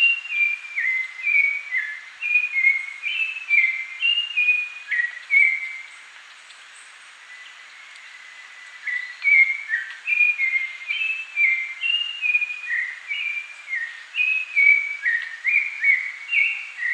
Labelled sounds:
Hauxwell's Thrush (Turdus hauxwelli)
- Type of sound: song